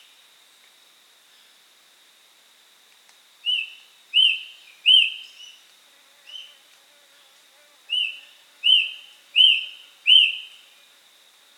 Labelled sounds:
Rusty-breasted Cuckoo (Cacomantis sepulcralis)
- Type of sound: song